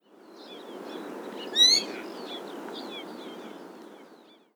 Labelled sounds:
Iiwi (Drepanis coccinea)
- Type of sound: call
- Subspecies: wilsoni
- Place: Hosmer Grove, Haleakala N. P., Maui, Hawaiian Is., USA, United States
- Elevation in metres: 2000
- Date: 2016-06-14 08:12